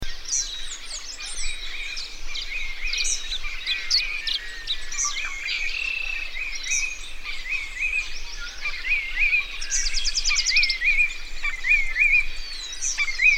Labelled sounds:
Willet (Tringa semipalmata)
- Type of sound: call, song
- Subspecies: inornata
- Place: 3 km south of Fishing Lake, SK, Canada
- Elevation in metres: 550
- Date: 2013-05-28 04:48